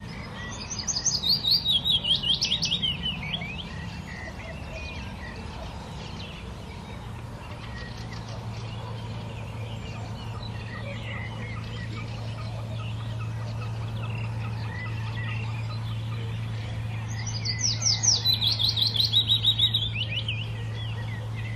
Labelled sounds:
Willow Warbler (Phylloscopus trochilus)
- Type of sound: song
- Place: Oravska priehrada, Zubrohlavsky zaliv, Slovakia
- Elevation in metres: 600
- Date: 2017-06-05 21:00